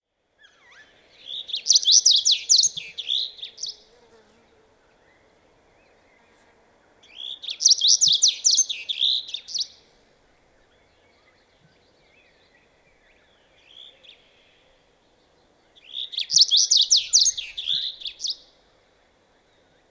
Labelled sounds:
Striolated Bunting (Emberiza striolata)
- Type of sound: song
- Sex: male
- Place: Wadi Salvadora, Israel
- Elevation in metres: -140
- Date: 2016-03-05 08:30